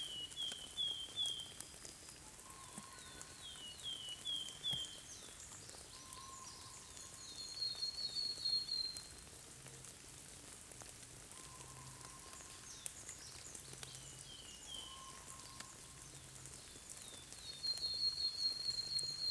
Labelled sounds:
Willow Tit (Poecile montanus)